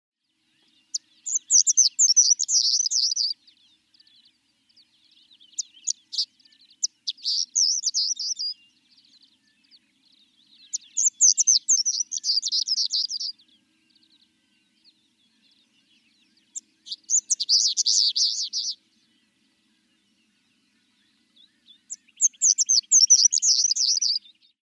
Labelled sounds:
Foxy Lark (Calendulauda alopex)
- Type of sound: song
- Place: Engikaret Lark plains, Arusha, Tanzania
- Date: 2019-10-30 07:30